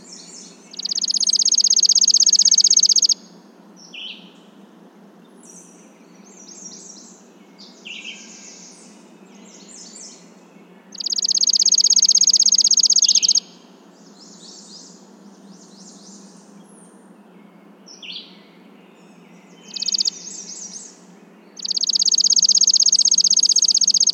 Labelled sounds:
Chipping Sparrow (Spizella passerina)
- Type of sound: song